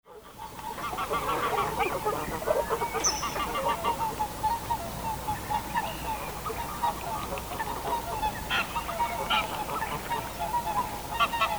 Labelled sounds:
Whooper Swan (Cygnus cygnus)
- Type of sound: call, flight call
- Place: Lake Sminge Sø, Silkeborg, Silkeborg Municipality, Central Denmark Region, Denmark
- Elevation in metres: 20
- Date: 2008-01-01 16:30
- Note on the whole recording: After sunset the Whooper Swans are arriving from the surrounding farm landscape to land on the lake to roost for the night - together with Greylag Geese